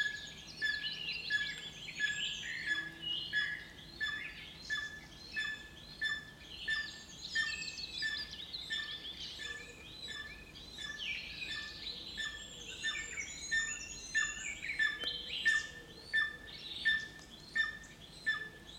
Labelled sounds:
Golden Eagle (Aquila chrysaetos)